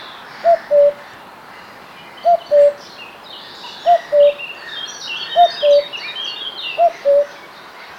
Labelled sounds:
Common Cuckoo (Cuculus canorus)
- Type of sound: song
- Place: Neeracherried ZH, Switzerland
- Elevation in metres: 409
- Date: 2011-05-07 08:00